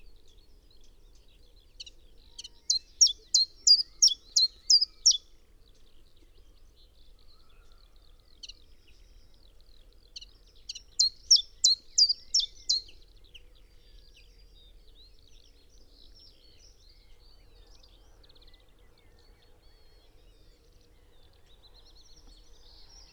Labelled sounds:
Common Chiffchaff (Phylloscopus collybita)
- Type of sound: song
- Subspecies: collybita
- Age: adult
- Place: Ryedale District (near Helperthorpe), North Yorkshire, England, United Kingdom
- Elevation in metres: 80
- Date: 2023-05-06 07:01